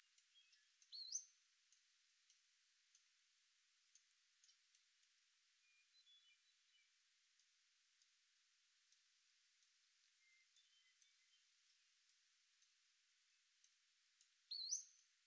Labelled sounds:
Pacific-slope Flycatcher (Empidonax difficilis)
- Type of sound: song
- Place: Carcross, Yukon, Canada
- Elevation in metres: 950
- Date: 2021-06-27 08:45